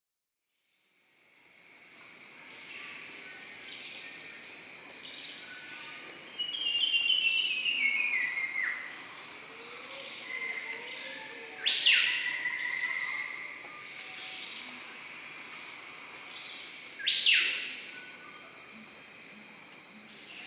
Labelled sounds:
Black-sided Robin (Poecilodryas hypoleuca)
- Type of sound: call, song
- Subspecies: hypoleuca
- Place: near Malagufuk, Klasow Valley, Sorong, Papua Barat, Indonesia
- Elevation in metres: 100
- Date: 2019-08-27 08:00
- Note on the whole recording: Descending melodic phrase at beginning of cut, followed by typical sharp 'wii-chew' calls